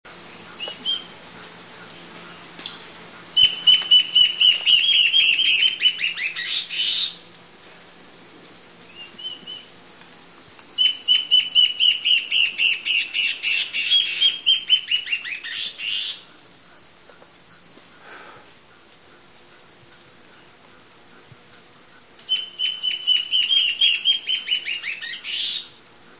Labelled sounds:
Peruvian Warbling Antbird (Hypocnemis peruviana)
- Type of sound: duet, song
- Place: La Selva Lodge, Sucumbios/Napo, Ecuador
- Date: 1996-07-11
- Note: ID based on location. WPV